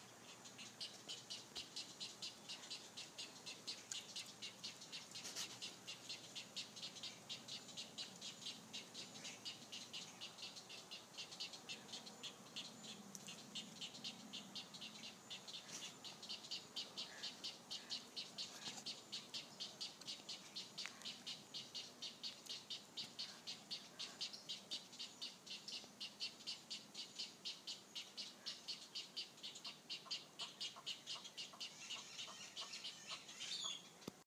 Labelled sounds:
Great Egret (Ardea alba)
- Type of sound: begging call